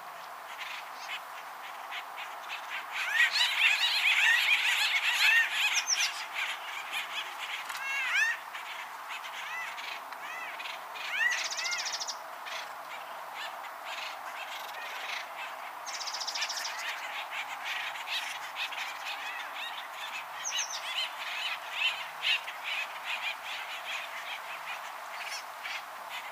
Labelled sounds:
Acorn Woodpecker (Melanerpes formicivorus)